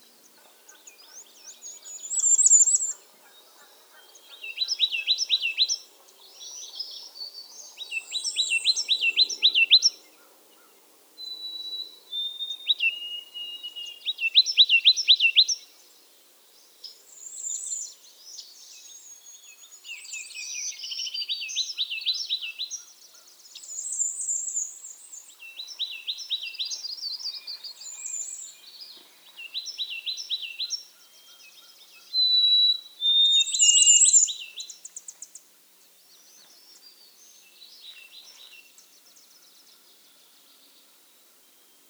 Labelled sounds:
Bay-breasted Warbler (Setophaga castanea)
- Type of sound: song